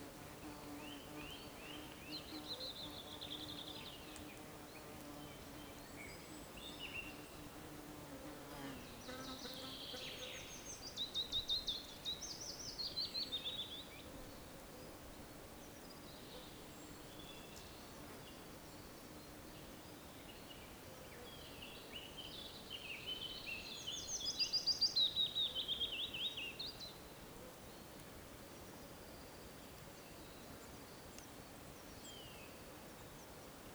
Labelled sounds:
Willow Warbler (Phylloscopus trochilus)
- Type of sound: song